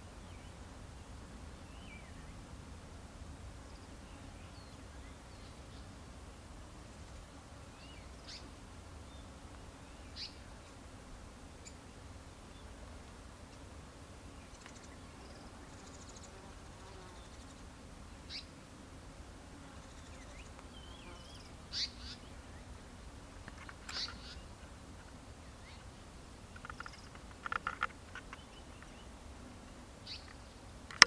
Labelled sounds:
African Paradise Flycatcher (Terpsiphone viridis)
- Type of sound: call